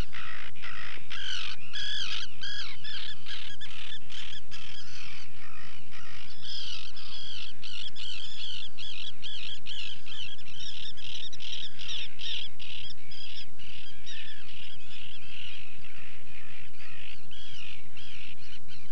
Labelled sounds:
Common Tern (Sterna hirundo)
- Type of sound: flight call